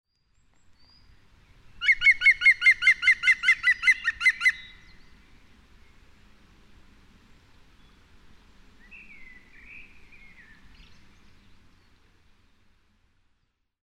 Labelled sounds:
European Green Woodpecker (Picus viridis)
- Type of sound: song
- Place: Montegrino Valtravaglia, Provincia di Varese, Lombardia, Italy
- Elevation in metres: 700
- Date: 2016-03-17 17:00